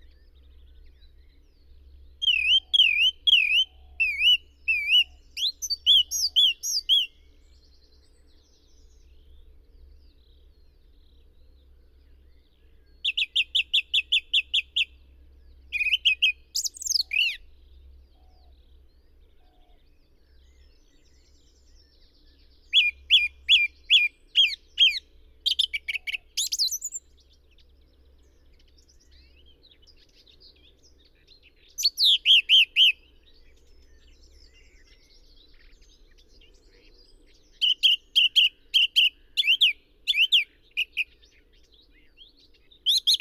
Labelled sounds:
Song Thrush (Turdus philomelos)
- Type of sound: song